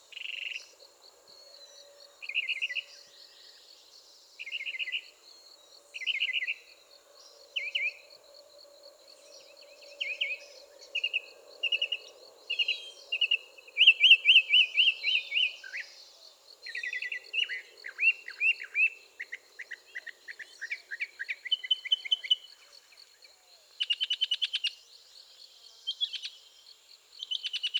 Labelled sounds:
Northern Mockingbird (Mimus polyglottos)